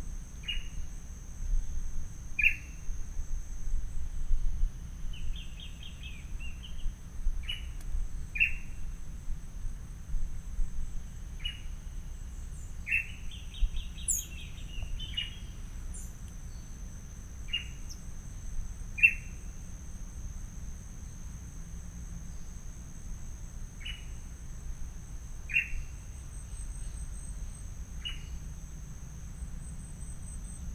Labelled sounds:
Black-faced Antthrush (Formicarius analis)